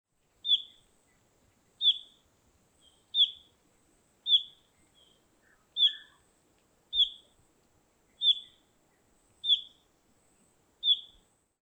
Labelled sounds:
Yellow-rumped Flycatcher (Ficedula zanthopygia)
- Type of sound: call
- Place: Gubeikou, Beijing, Beijing Shi, China
- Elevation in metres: 220
- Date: 2019-06-30 10:00